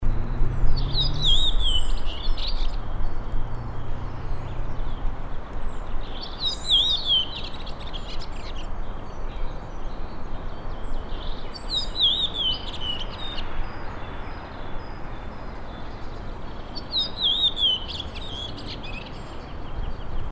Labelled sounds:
Redwing (Turdus iliacus)
- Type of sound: song
- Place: Karakallionkuja (near Espoo), Helsinki, Uusimaa, Finland
- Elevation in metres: 50
- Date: 2009-04-26 20:00